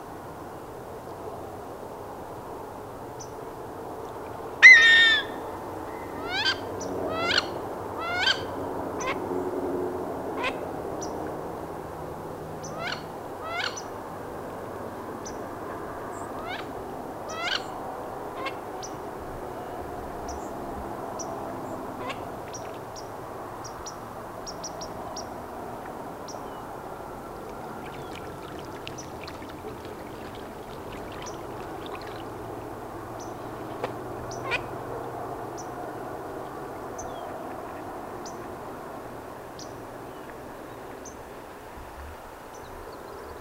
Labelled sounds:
Wood Duck (Aix sponsa)
- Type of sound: call